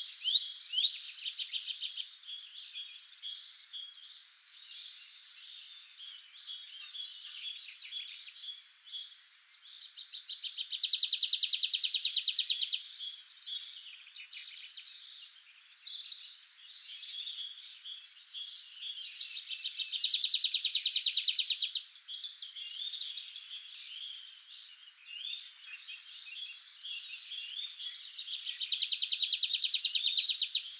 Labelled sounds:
Tree Pipit (Anthus trivialis)
- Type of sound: song